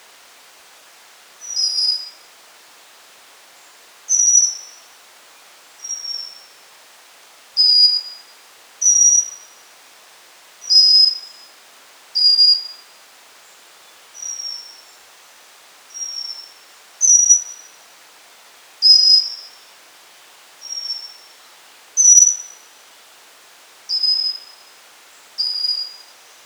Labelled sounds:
Pygmy Cupwing (Pnoepyga pusilla)
- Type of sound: song